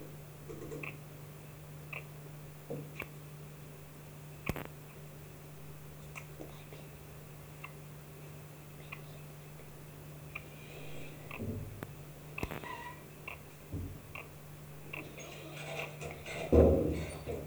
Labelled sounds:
Poecilimon inflatus